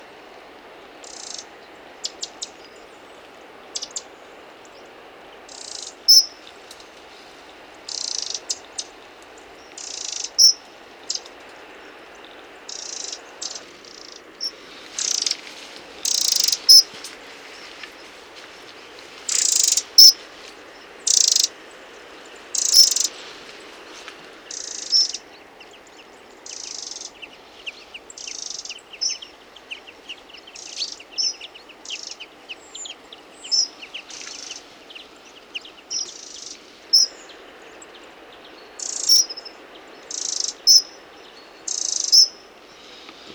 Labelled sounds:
Eurasian Wren (Troglodytes troglodytes)
- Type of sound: alarm call, call, rattle, call similar to Red-breasted Flycatcher
- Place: Arrondissement de Quimper (near Cléden-Cap-Sizun), Finistere, Brittany, France
- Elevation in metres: 40
- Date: 2023-11-07 08:30